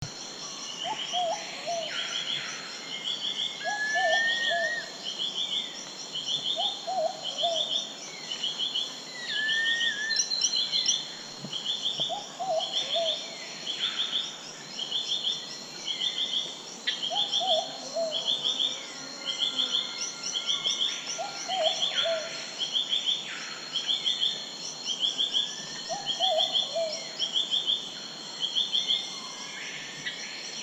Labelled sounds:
Plumbeous Pigeon (Patagioenas plumbea)
- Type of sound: song
- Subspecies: pallescens
- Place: Cujubim, Rondônia, Brazil
- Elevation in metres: 110
- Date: 2014-11-08 06:30
- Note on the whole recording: FCF1206 - Fonoteca Casa da Floresta